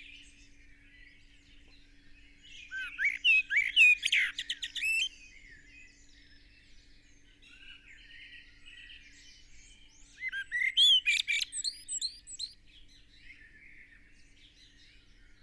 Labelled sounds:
Common Blackbird (Turdus merula)
- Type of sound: song